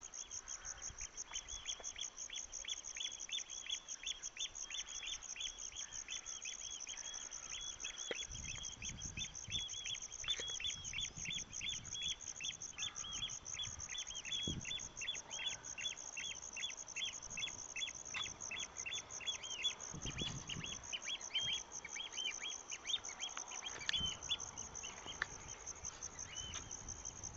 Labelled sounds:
Eurasian Oystercatcher (Haematopus ostralegus)
- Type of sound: flight call
- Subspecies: buturlini
- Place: Ileksky District, Orenburgskaya oblast, Russian Federation
- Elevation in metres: 50
- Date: 2013-07-01 21:30